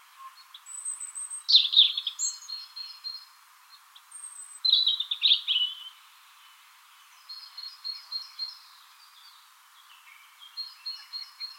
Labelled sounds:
Song Thrush (Turdus philomelos)
- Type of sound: song